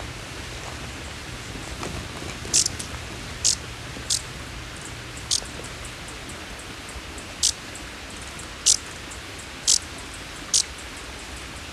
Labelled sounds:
Amethyst-throated Sunangel (Heliangelus amethysticollis)
- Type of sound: call at feeder